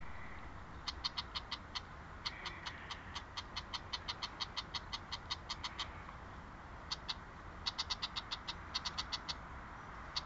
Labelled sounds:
Red-backed Shrike (Lanius collurio)
- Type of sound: alarm call
- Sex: female
- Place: Cheboksary, gorod Cheboksary, Chuvashia, Russian Federation
- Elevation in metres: 190
- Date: 2013-06-26 11:00